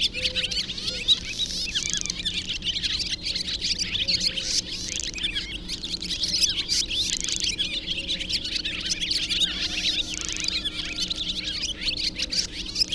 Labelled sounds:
Barn Swallow (Hirundo rustica)